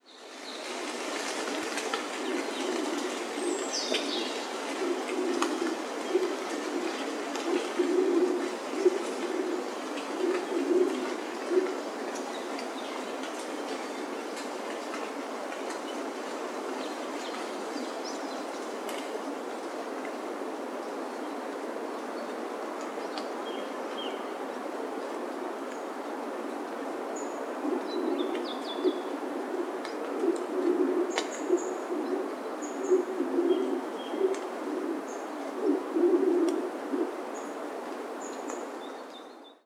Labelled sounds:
Bolle's Pigeon (Columba bollii)
- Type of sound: song
- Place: Tenerife (near Los Silos), Santa Cruz de Tenerife, Canarias, Spain
- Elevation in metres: 1000
- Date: 2019-11-08 10:00
- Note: bird not seen but when comparing the sounds on XC I think bolles laurel pigeon, can someone confirm this please